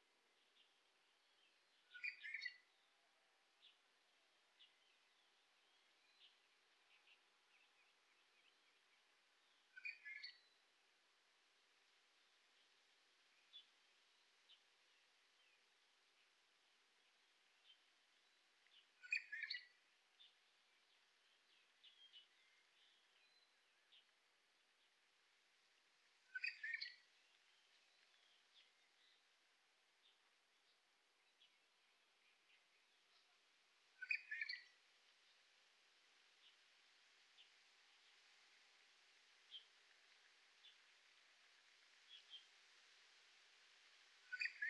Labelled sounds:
Grey Treepie (Dendrocitta formosae)
- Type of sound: song